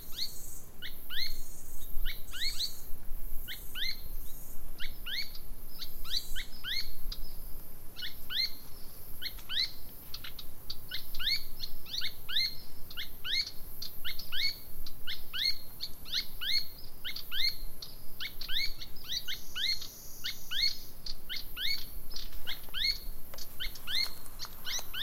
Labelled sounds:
Azara's Spinetail (Synallaxis azarae)
- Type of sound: song